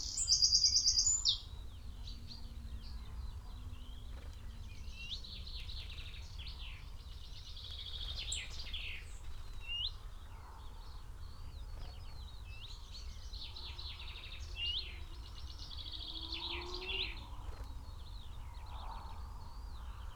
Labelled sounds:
Willow Warbler (Phylloscopus trochilus)